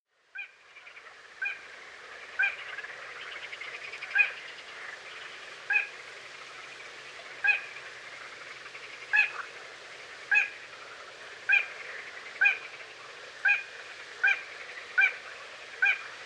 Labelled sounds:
Little Crake (Zapornia parva)
- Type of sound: song
- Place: Wetering, Wetering (near Nederland), Steenwijkerland, Overijssel, Netherlands
- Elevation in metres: 0
- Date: 2021-06-04 23:56